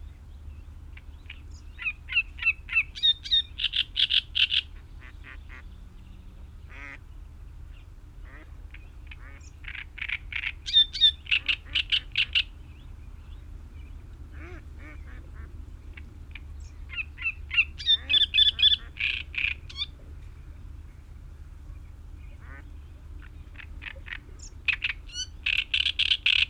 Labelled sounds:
Great Reed Warbler (Acrocephalus arundinaceus)
- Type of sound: song